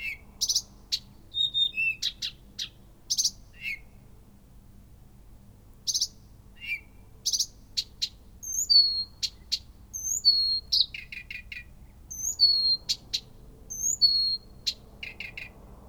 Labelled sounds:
Blyth's Reed Warbler (Acrocephalus dumetorum)